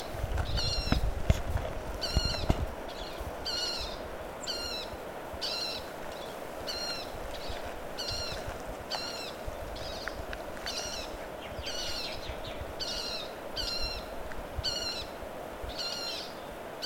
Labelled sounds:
Yellow-faced Parrotlet (Forpus xanthops)
- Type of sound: begging calls?
- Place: Balzas, Celendin province, Cajamarca, Peru
- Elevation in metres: 850
- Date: 2017-06-30 14:30
- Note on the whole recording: Four birds were perched on a tree about 40 meters away from me. These calls were made by a single individual who was standing "on" two other individuals (he wasn't perched on the branch, he was "on" the other birds. He lifted his head every time he made a call . Weather was partially clouded and very hot (about 37°C). At the end of the recording you can hear the calls why the birds were flying away